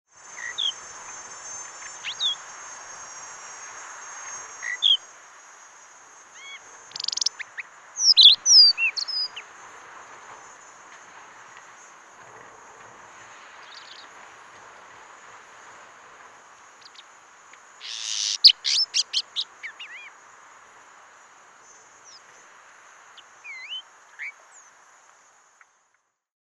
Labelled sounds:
Sabota Lark (Calendulauda sabota)
- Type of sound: song
- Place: Etosha National Park, Namibia
- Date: 2016-11-13 16:00